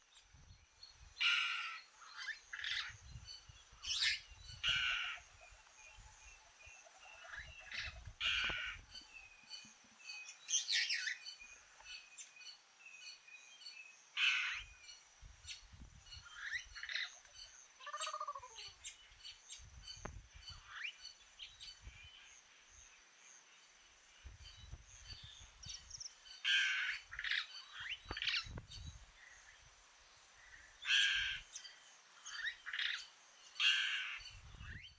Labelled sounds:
Abyssinian Roller (Coracias abyssinicus)
- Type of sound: call
- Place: Ngalou, Palmarin, Fatick, Senegal
- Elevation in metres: 2
- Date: 2015-11-27 08:30